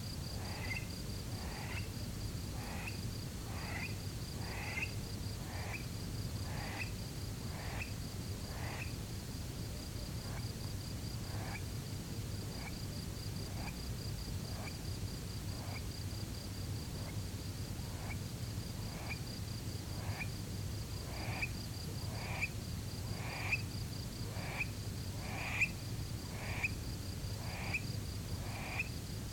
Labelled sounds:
Eurasian Stone-curlew (Burhinus oedicnemus)
- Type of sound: song